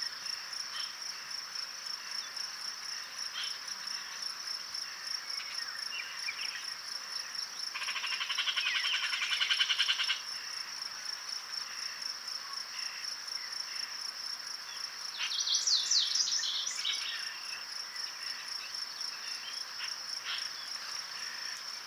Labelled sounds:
Bullock's Oriole (Icterus bullockii)